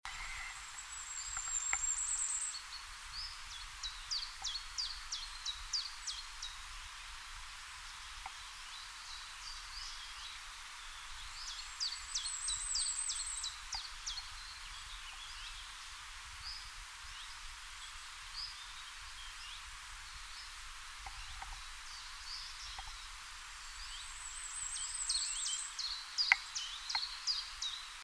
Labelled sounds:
Common Firecrest (Regulus ignicapilla)
- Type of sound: song
- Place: Meadow Nannhofen, Oberbayern, Bayern, Germany
- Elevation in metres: 550
- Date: 2017-05-01 21:00